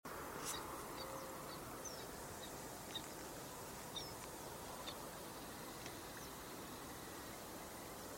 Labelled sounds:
Little Tern (Sternula albifrons)
- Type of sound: call, song
- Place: PN Ria Formosa--Quinta do Lago--Salinas, Portugal
- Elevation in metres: 0
- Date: 2022-08-26 06:34